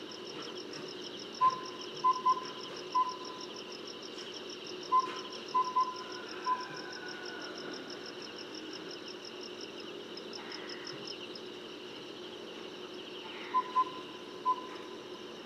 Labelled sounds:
Collared Owlet (Taenioptynx brodiei)
- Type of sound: song